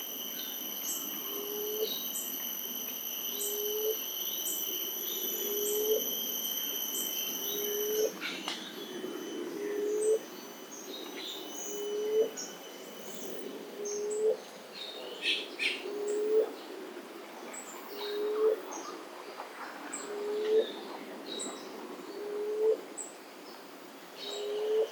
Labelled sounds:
Common Emerald Dove (Chalcophaps indica)
- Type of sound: call